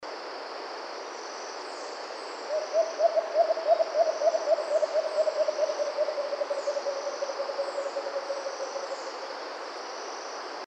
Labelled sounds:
White-eared Brown Dove (Phapitreron leucotis)
- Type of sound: song
- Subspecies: nigrorum
- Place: Nug-As Forest, Alcoy, Cebu, Central Visayas, Philippines
- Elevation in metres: 750
- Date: 2020-03-03 10:36